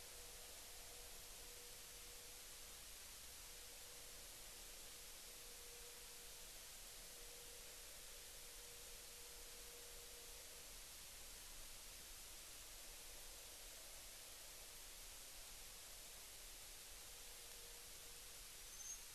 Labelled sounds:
Common Nightingale (Luscinia megarhynchos)
- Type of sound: song